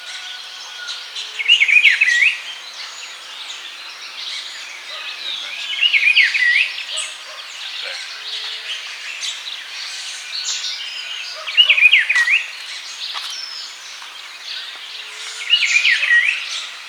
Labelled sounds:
Rufous-browed Peppershrike (Cyclarhis gujanensis)
- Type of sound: song
- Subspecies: flaviventris
- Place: Planes de Renderos, San Salvador Department, El Salvador
- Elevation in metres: 900
- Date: 2018-05-08 06:00